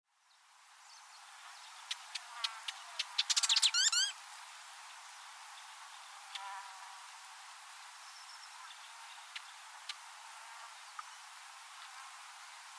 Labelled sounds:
Little Weaver (Ploceus luteolus)
- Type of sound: song
- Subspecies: kavirondensis
- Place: Gembe Foothills, Kenya
- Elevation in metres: 1350
- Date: 2017-11-28 17:00
- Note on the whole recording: Singing while foraging in Acacia mellifera